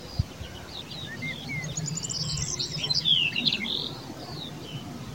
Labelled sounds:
Black-headed Bunting (Emberiza melanocephala)
- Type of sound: song
- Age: adult
- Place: Donji Andrijevci, Općina Donji Andrijevci, Brodsko-posavska županija, Croatia
- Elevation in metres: 90
- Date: 2021-06-11 07:00